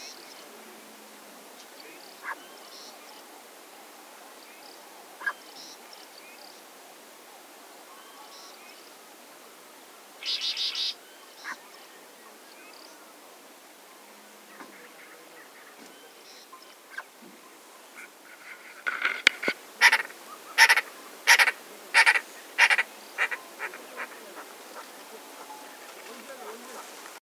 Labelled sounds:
Somali Fiscal (Lanius somalicus)
- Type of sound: song